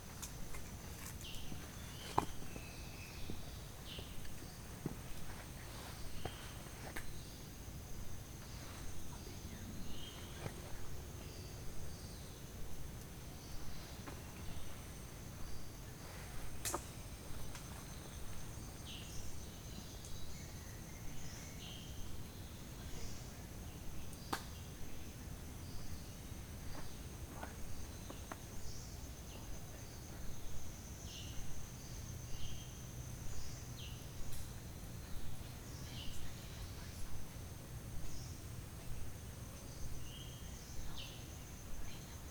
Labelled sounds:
Black-headed Bulbul (Brachypodius melanocephalos)
- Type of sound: song
- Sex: male
- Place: Protection forest, five point count on forest interior, Laos university demostration forest, Vientiane Prefecture, Laos
- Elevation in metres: 340
- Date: 2018-11-08 08:30
- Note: I heard this male on forest interior high, close to the canopy, or in the understory at least. Fairly common in the forest